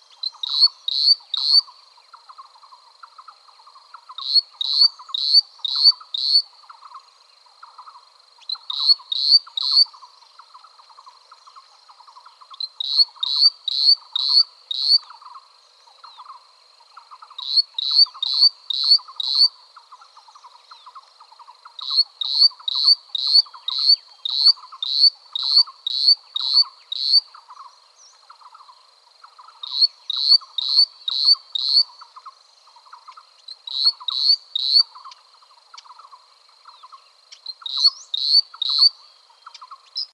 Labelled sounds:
Dalat Bush Warbler (Locustella idonea)
- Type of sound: song